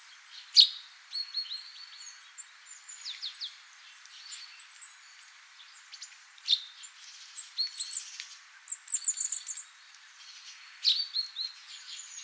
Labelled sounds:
Goldcrest (Regulus regulus)
- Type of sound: call